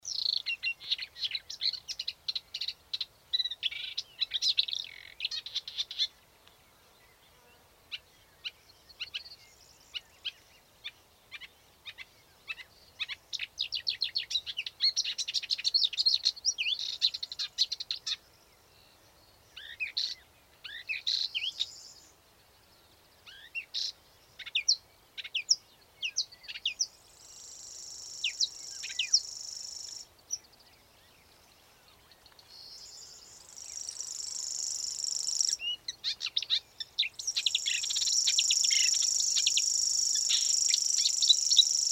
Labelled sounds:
Marsh Warbler (Acrocephalus palustris)
- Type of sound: song
- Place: Brest, Municipality of Ig, Ljubljana, Slovenia
- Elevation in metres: 280
- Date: 2015-05-09 10:00